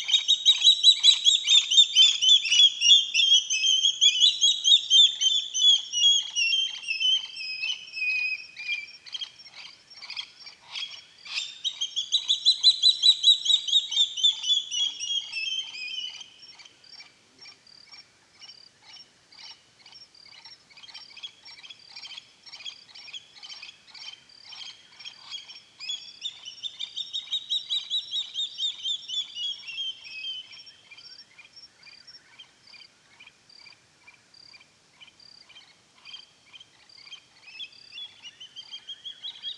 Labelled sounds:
Water Thick-knee (Burhinus vermiculatus)